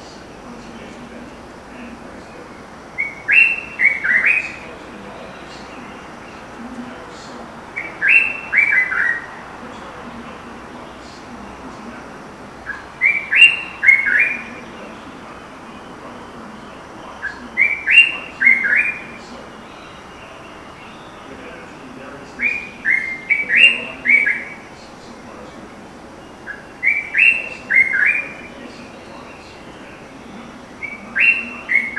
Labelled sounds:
Dark-capped Bulbul (Pycnonotus tricolor)
- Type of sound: song